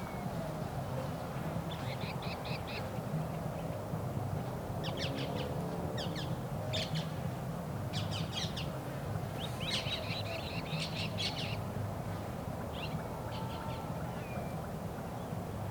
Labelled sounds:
Scissor-tailed Kite (Chelictinia riocourii)